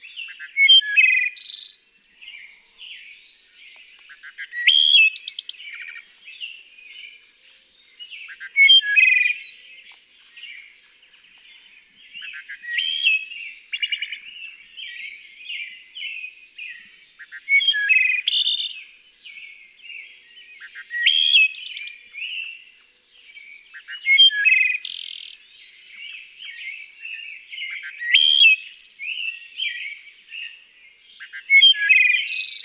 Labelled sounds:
Wood Thrush (Hylocichla mustelina)
- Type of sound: dawn song